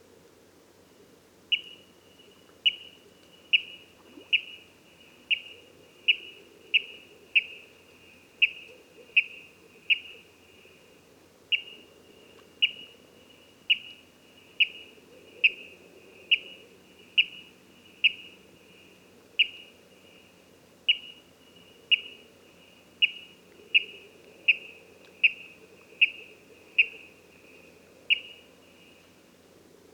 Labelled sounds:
Water Rail (Rallus aquaticus)
- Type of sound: song
- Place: Kurmenes pagasts, Latvia
- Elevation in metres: 50
- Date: 2007-04-01 01:49